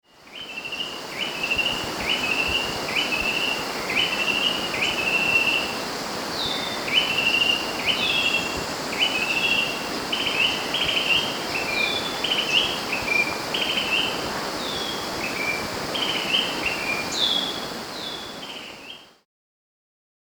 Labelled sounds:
Grey-backed Tailorbird (Orthotomus derbianus)
- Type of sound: song
- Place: Mount Makiling, Luzon, Philippines